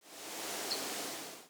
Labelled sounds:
Ortolan Bunting (Emberiza hortulana)
- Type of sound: nocturnal flight call
- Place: Cordes-sur-Ciel, Tarn, Occitanie, France
- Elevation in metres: 280
- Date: 2021-09-22 03:50
- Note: High-pass filtered (1000Hz, 6dB). sd702 + clippy em272 + 30 cm parabola